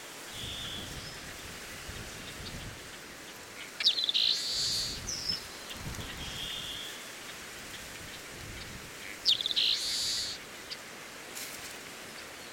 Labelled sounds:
Seaside Sparrow (Ammospiza maritima)